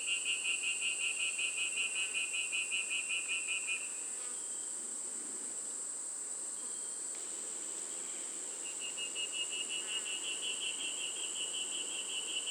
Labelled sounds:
Common Cicadabird (Edolisoma tenuirostre)
- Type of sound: song